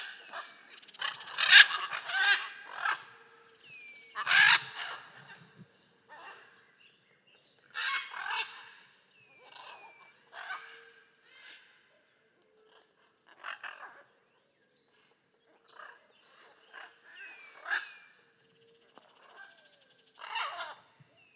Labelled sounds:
Military Macaw (Ara militaris)
- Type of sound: call